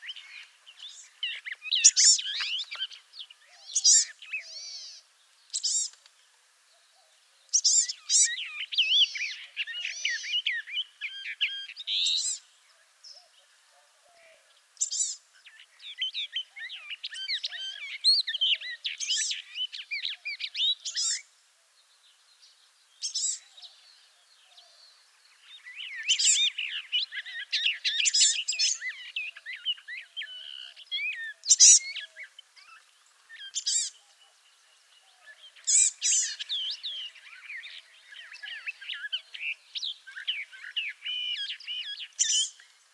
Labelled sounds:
Grey Thrasher (Toxostoma cinereum)